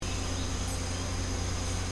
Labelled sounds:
Grey-headed Tanager (Eucometis penicillata)
- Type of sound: song
- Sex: male
- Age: adult
- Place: Guaduas, Cundinamarca, Colombia
- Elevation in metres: 1300
- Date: 2017-04-12 06:00
- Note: Male seen and heard on forest edge near the trail, there were a group about 4 individuals. Recording distance was 10 mters